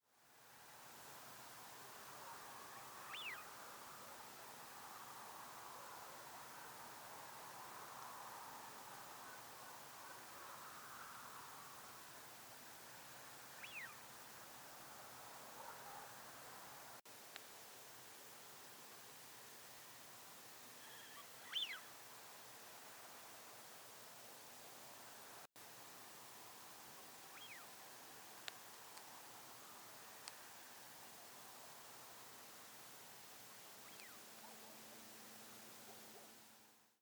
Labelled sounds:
Eurasian Wigeon (Mareca penelope)
- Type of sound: nocturnal flight call
- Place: Stepnoy, Sozak, South Kazakhstan Province, Kazakhstan
- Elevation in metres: 260
- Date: 2022-03-24 23:48